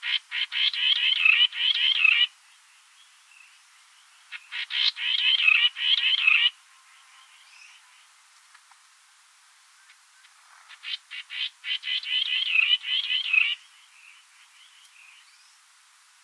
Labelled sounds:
Cape Batis (Batis capensis)
- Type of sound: call